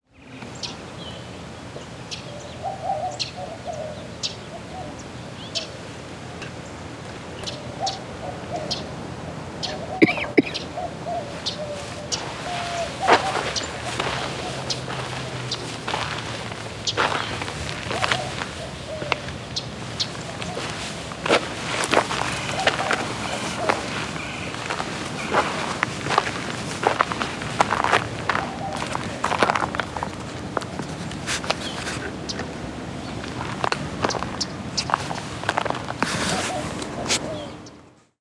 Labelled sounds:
Belding's Yellowthroat (Geothlypis beldingi)
- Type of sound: call
- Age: adult
- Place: Todos Santos, La Paz, Baja California Sur, Mexico
- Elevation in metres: 20
- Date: 2023-02-21 8:07
- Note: Foraging bird moving through waist high bushes near the coast